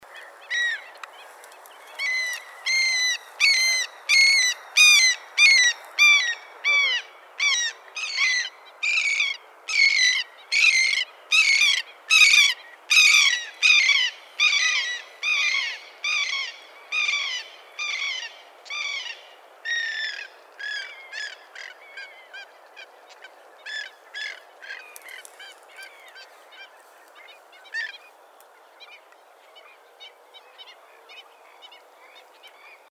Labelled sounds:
Andean Gull (Chroicocephalus serranus)
- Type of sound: call
- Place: Laguna Alalay, Cochabamba, Bolivia
- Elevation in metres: 2600
- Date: 2009-09-22 17:00
- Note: Alarm calls from a group of (mostly) breeding-plumaged birds flying over the tour group at the shore of the lake